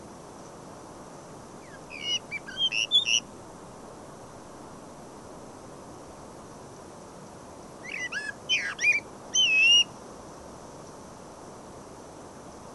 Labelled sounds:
Common Blackbird (Turdus merula)
- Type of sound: mimicry/imitation, song
- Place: Cahore Marsh, Ireland
- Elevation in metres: 0
- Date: 2022-04-23 18:00